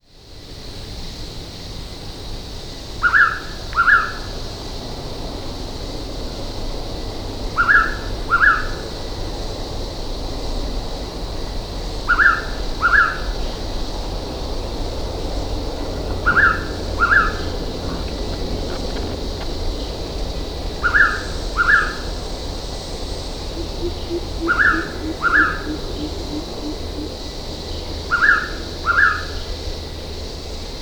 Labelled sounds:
Blue-winged Pitta (Pitta moluccensis)
- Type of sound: song
- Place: Ban Nai Chong 'pylon line forest', Thailand
- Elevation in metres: 80
- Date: 1990-05-04